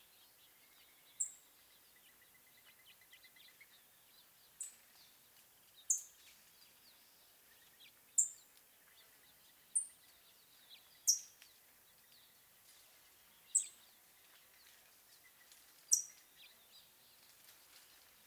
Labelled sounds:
California Towhee (Melozone crissalis)
- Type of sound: call